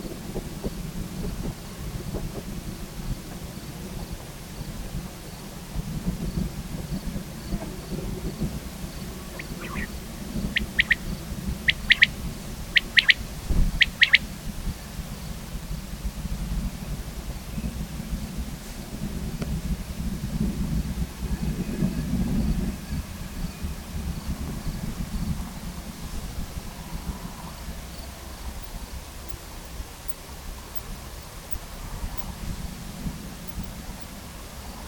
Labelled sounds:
Common Quail (Coturnix coturnix)